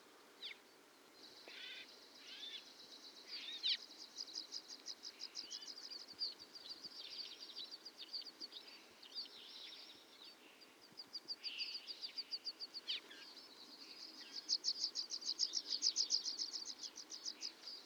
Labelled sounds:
White-winged Snowfinch (Montifringilla nivalis)
- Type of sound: flight call
- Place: Le Reposoir, Haute-Savoie, Auvergne-Rhône-Alpes, France
- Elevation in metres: 2100
- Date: 2020-06-08 7:00